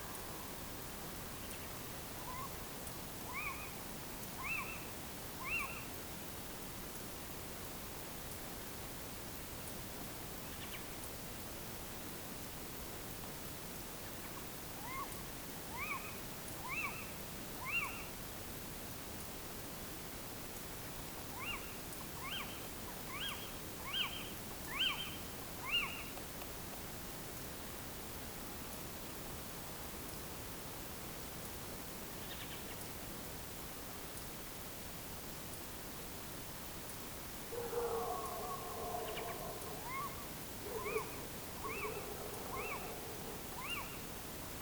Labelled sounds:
Little Owl (Athene noctua)